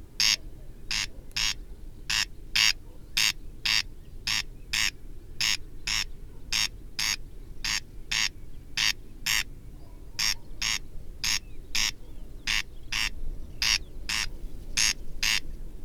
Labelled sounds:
Corn Crake (Crex crex)
- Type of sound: song